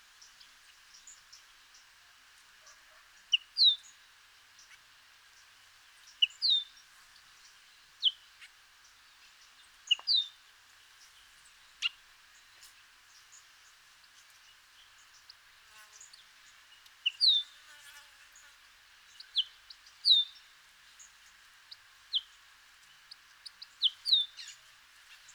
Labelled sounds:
Elegant Euphonia (Chlorophonia elegantissima)
- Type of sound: call